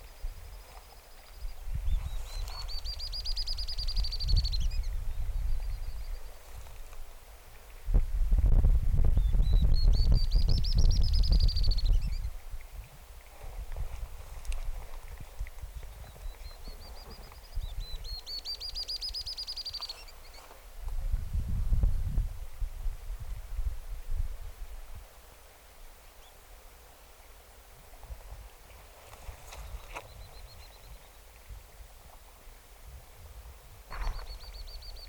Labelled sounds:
Itatiaia Spinetail (Asthenes moreirae)
- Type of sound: song